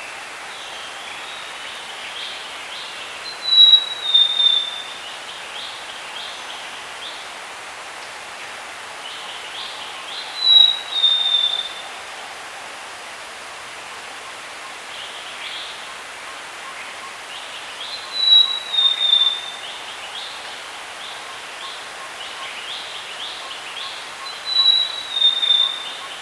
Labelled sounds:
Swynnerton's Robin (Swynnertonia swynnertoni)
- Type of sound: song